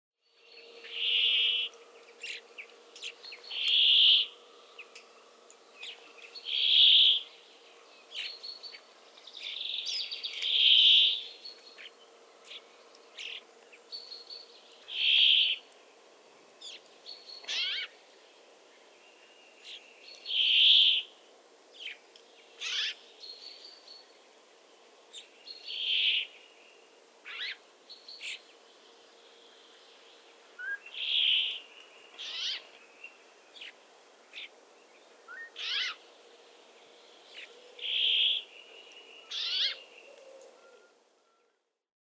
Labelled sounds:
Brambling (Fringilla montifringilla)
- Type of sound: song
- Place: Stange, Hedmark, Norway
- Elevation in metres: 150
- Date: 2017-04-15 09:20